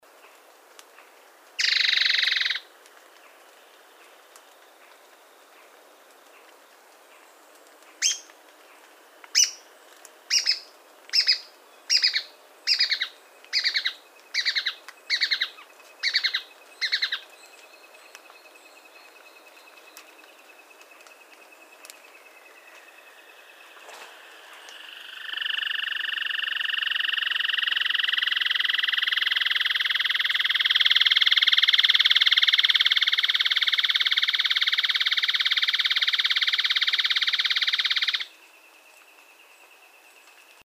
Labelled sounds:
Trilling Tapaculo (Scytalopus parvirostris)
- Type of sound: call
- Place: Paty Trail, Huanuco, Peru
- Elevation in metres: 2400
- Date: 2009-12-09 08:00
- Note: two call types from one bird followed by a song from another